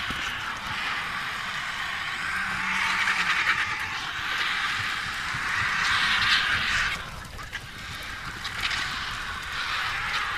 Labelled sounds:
Griffon Vulture (Gyps fulvus)
- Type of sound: call